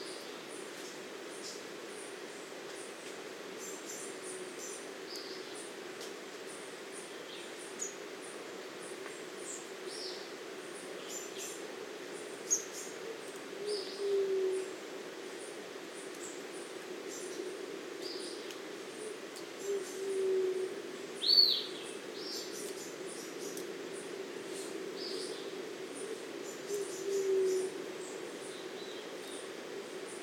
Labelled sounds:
Bridled Quail-Dove (Geotrygon mystacea)
- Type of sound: song